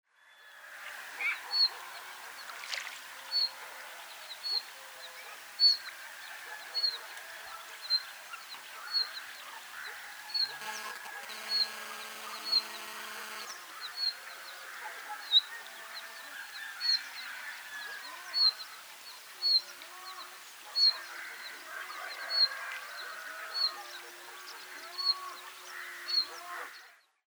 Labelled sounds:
Common Chiffchaff (Phylloscopus collybita)
- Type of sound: call
- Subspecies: tristis
- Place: Korgalzhyn, Akmola, Kazakhstan
- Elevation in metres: 320
- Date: 2013-05-01 06:27